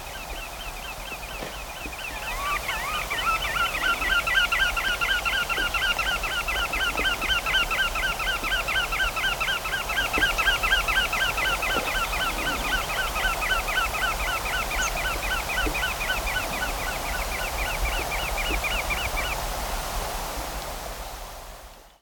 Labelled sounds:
Bar-tailed Godwit (Limosa lapponica)
- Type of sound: song
- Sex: male
- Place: Övre Soppero, Kiruna Municipality, Norrbottens län, Sweden
- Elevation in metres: 380
- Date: 2021-06-01 06:00